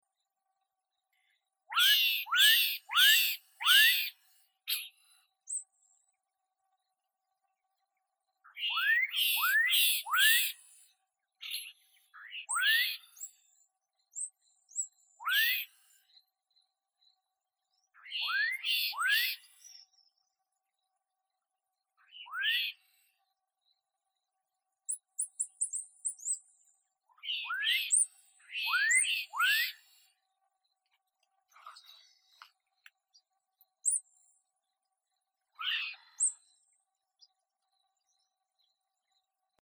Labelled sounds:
Black-capped Donacobius (Donacobius atricapilla)
- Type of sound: dueto
- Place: Finca San Jorge, Morelia/Caquetá, Colombia
- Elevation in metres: 240
- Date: 2020-04-17 15:00